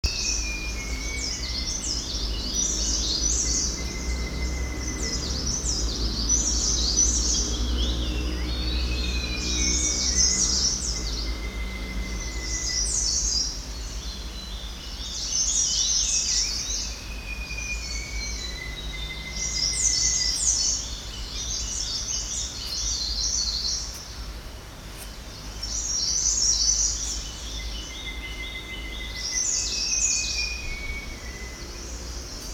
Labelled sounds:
Dark-backed Sibia (Heterophasia melanoleuca)
- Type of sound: song
- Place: KM 34.5 Trail, Doi Inthanon National Park, Thailand
- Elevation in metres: 1600
- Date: 2018-01-13 07:00